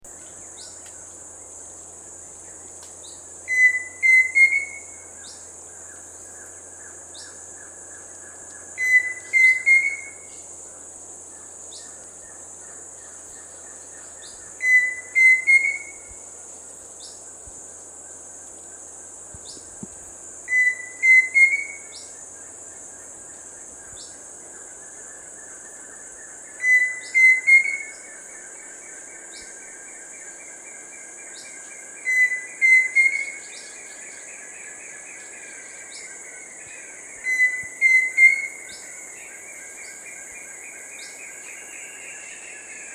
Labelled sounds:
Pheasant Cuckoo (Dromococcyx phasianellus)
- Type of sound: song
- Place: Alta Floresta, Mato Grosso, Brazil
- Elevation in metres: 240
- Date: 2013-09-09 17:00
- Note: Calling in secondary forest on Ilha Ariosto